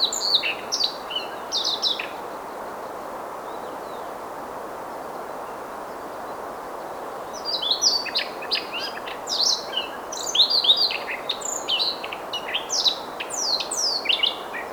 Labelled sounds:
Siberian Rubythroat (Calliope calliope)
- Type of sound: song